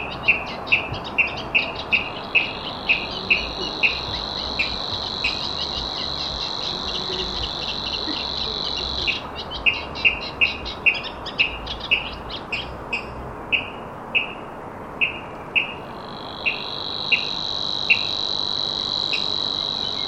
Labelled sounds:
Savi's Warbler (Locustella luscinioides)
- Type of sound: song